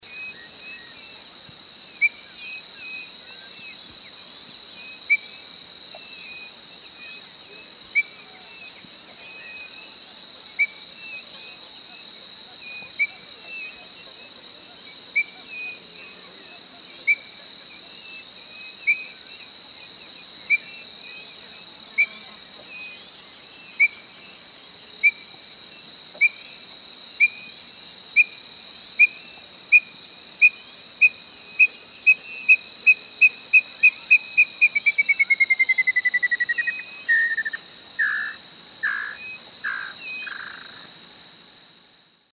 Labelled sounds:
Small-billed Tinamou (Crypturellus parvirostris)
- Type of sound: song
- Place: Road to Remanso, Lençóis, Chapada Diamantina, BA, Brazil
- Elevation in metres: 400
- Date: 1997-07-23 17:35
- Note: Cultivations beside a lake